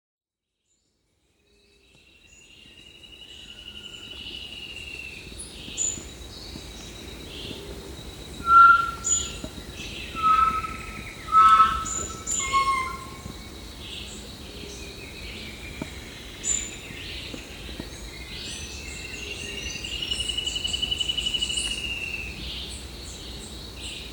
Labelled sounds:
Solitary Tinamou (Tinamus solitarius)
- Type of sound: song
- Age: adult
- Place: Núcleo Cabuçu - Parque Estadual Cantareira, Guarulhos, São Paulo, Brazil
- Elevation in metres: 800
- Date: 2020-09-17 07:57
- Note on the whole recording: I estimate bird was < 10 m of distance of me, but hidden behind at dense shrubs and herbaceous cover of understory. Recorded with cell phone and homemade parabolic